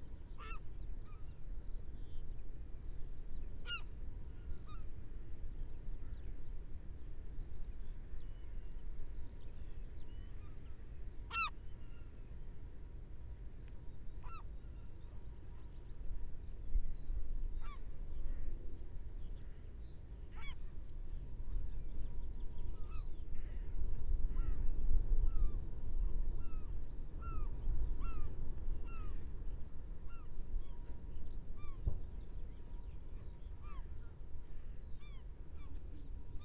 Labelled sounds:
European Herring Gull (Larus argentatus)